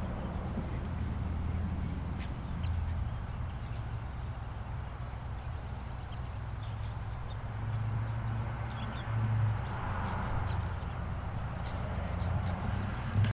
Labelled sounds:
Dark-eyed Junco (Junco hyemalis)
- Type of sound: song